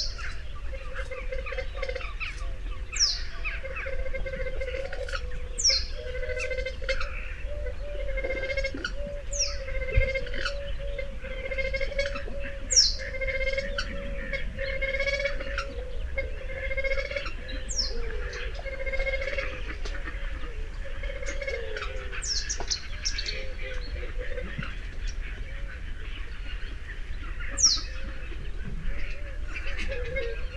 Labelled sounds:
Common Reed Bunting (Emberiza schoeniclus)
- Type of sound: call